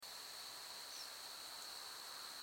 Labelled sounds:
Tree Pipit (Anthus trivialis)
- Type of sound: nocturnal flight call
- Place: Herbignac, Loire-Atlantique, Pays de la Loire, France
- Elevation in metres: 0
- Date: 2020-08-18 02:30